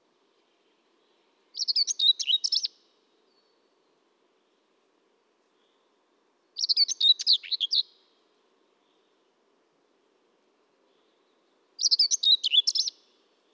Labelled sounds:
Common Whitethroat (Curruca communis)
- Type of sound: song
- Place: Kurmenes pagasts, Latvia
- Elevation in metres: 50
- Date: 2019-06-10 10:42